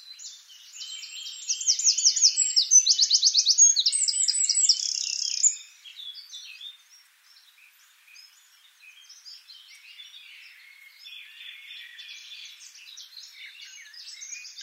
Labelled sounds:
Eurasian Wren (Troglodytes troglodytes)
- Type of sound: song